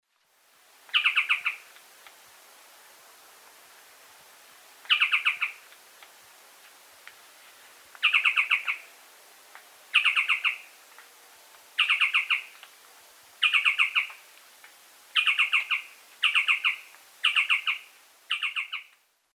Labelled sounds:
Long-tailed Tapaculo (Scytalopus micropterus)
- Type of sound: call
- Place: Napo: 'Cabañas San Isidro', 1-2 km SW Cosanga, Ecuador
- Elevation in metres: 2050